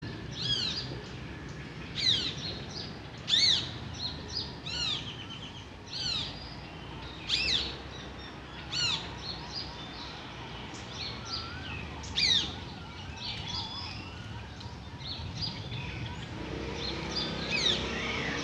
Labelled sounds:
Alexandrine Parakeet (Psittacula eupatria)
- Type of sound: song
- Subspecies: siamensis
- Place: Tambon Sai Ma, Amphoe Mueang Nonthaburi, Chang Wat Nonthaburi, Thailand
- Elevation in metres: 10
- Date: 2018-02-08 14:30
- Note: Bird were singing from the upper branches of relatively tall tree